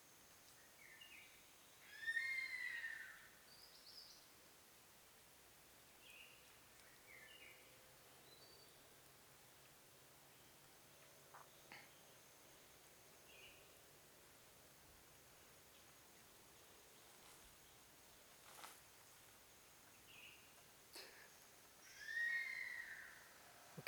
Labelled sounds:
Crested Serpent Eagle (Spilornis cheela)
- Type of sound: song